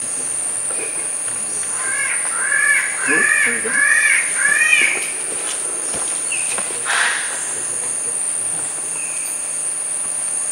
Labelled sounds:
King Bird-of-paradise (Cicinnurus regius)
- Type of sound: call
- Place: Elevala River, Western Province, Papua New Guinea
- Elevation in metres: 35
- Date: 2008-08-27 13:05
- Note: A brief call given by a male when preening. The short call afterwards is a different bird